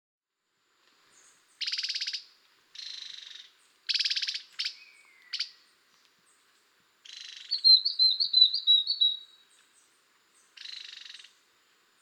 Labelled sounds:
Ferruginous-backed Antbird (Myrmoderus ferrugineus)